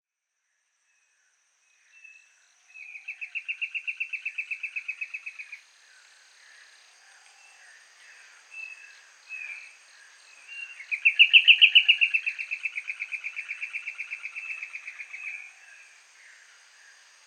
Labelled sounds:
Dusky Antbird (Cercomacroides tyrannina)
- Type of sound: song
- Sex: male, uncertain
- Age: adult
- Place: Parque Nacional Natural Utría, Choco, Colombia
- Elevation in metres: 10
- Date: 2018-10-19 09:31